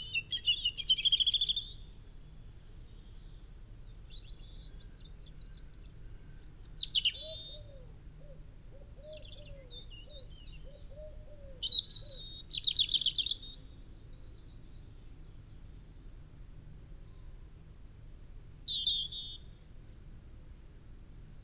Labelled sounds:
European Robin (Erithacus rubecula)
- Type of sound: song